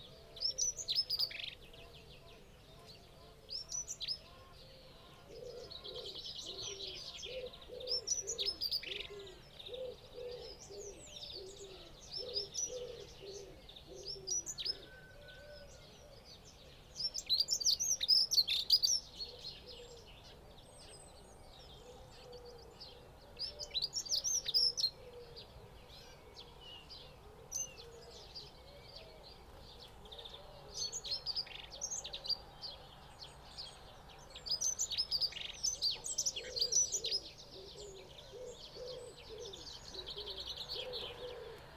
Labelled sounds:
Dunnock (Prunella modularis)
- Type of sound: song